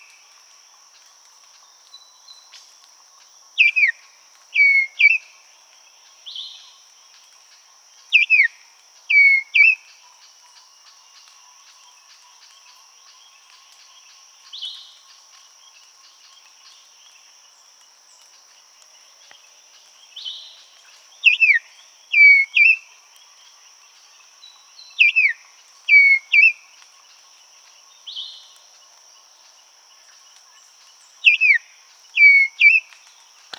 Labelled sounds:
African Emerald Cuckoo (Chrysococcyx cupreus)
- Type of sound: song